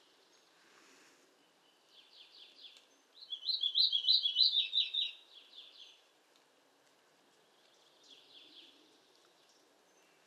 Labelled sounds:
Painted Whitestart (Myioborus pictus)
- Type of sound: song